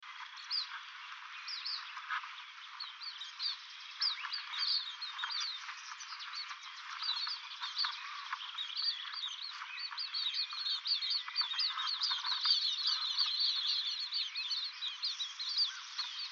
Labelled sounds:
Red-backed Mannikin (Spermestes nigriceps)
- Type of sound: call
- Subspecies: nigriceps
- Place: Castle Forest, Mt Kenya, Kenya
- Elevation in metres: 2000
- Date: 2016-11-10 07:00
- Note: Small flock feeding on the ground then flying off